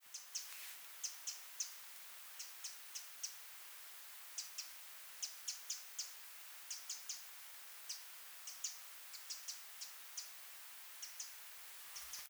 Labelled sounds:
Eurasian Wren (Troglodytes troglodytes)
- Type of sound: call
- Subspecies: szetschuanus
- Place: Yaan, Sichuan, China
- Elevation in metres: 1700
- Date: 2023-01-10 12:18